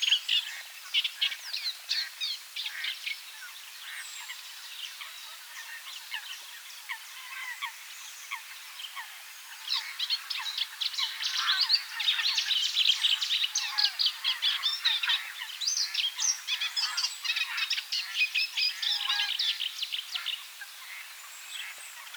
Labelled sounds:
Moustached Warbler (Acrocephalus melanopogon)
- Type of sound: song